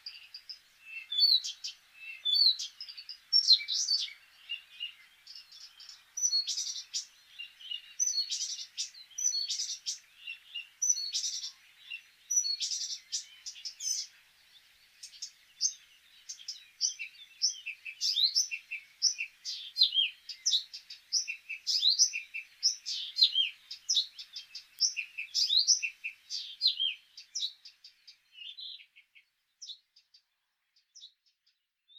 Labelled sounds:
Blyth's Reed Warbler (Acrocephalus dumetorum)
- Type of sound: song